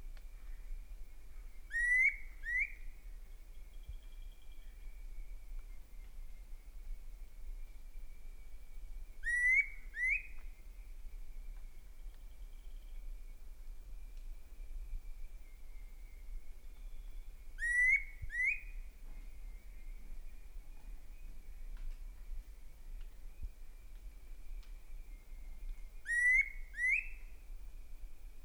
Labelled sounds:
Santa Marta Antpitta (Grallaria bangsi)
- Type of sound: song